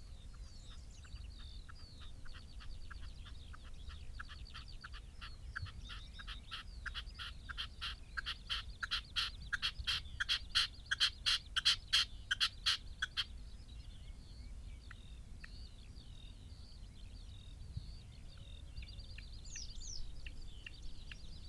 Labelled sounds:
Red-legged Partridge (Alectoris rufa)
- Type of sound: call